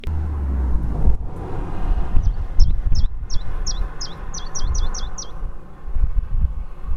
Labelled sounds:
Common Chiffchaff (Phylloscopus collybita)
- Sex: male
- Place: Arrondissement de Boulogne-sur-Mer (near Audinghen), Pas-de-Calais, Hauts-de-France, France
- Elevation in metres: 60
- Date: 2022-05-28 09:30